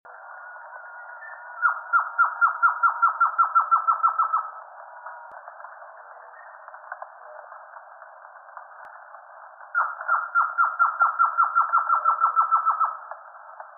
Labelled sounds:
Black Antshrike (Thamnophilus nigriceps)
- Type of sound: song
- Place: middle Bayano River valley, Panama province, Panama
- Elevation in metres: 100
- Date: 2005-06-25